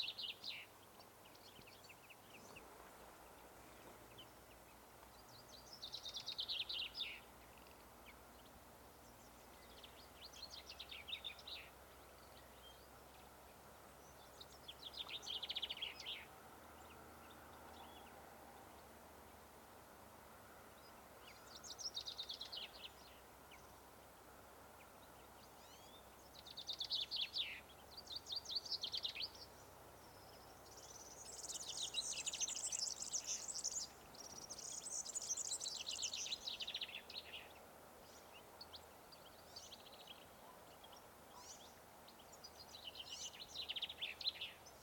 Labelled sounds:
Common Chaffinch (Fringilla coelebs)
- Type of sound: song